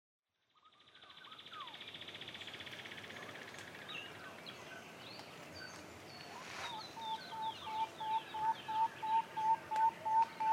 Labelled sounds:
Spotted Bamboowren (Psilorhamphus guttatus)
- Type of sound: song
- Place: Paraibuna, São Paulo, Brazil
- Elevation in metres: 1300
- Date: 2016-11-20 07:30